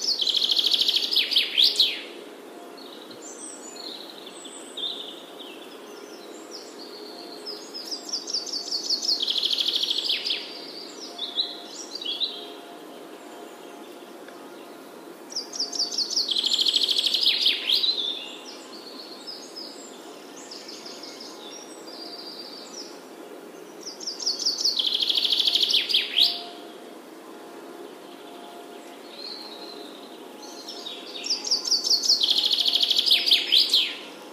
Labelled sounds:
Common Chaffinch (Fringilla coelebs)
- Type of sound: song